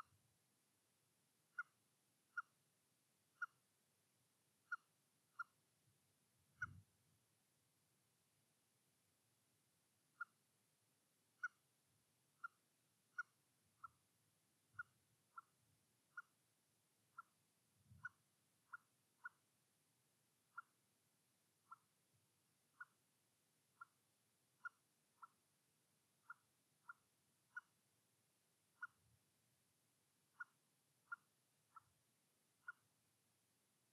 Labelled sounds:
White-tailed Ptarmigan (Lagopus leucura)